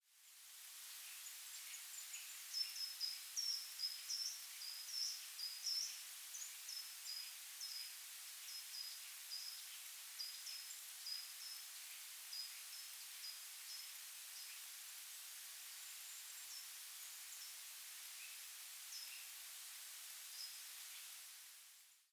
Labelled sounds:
Short-toed Treecreeper (Certhia brachydactyla)
- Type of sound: call
- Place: Genova, Città Metropolitana di Genova, Liguria, Italy
- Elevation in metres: 440
- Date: 2020-12-10 10:42